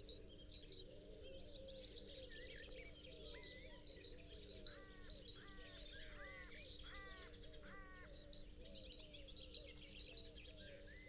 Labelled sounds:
Great Tit (Parus major)
- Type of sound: call